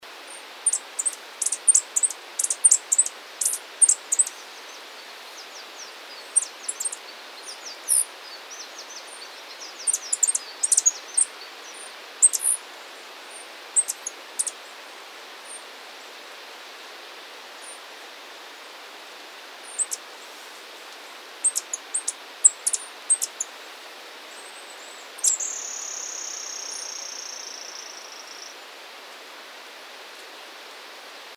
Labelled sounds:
Golden-crowned Tanager (Iridosornis rufivertex)
- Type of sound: song?
- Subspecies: rufivertex
- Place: Sangay National Park, Morona-Santiago, Ecuador
- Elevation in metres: 3430
- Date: 2010-01-09 07:44
- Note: Could this be the first recording of the true song of this species? Comments welcome. Response to playback of XC42573. Photo of the same bird: